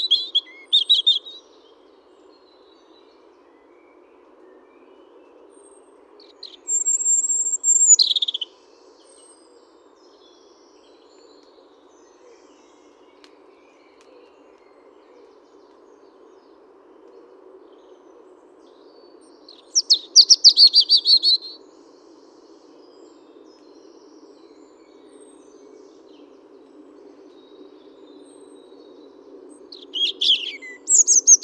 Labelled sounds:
European Robin (Erithacus rubecula)
- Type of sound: song